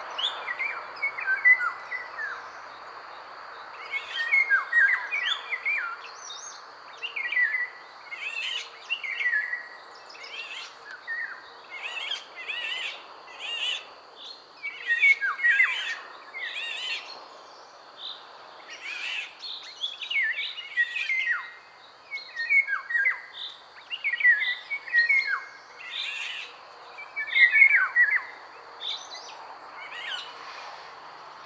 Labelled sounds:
Eurasian Golden Oriole (Oriolus oriolus)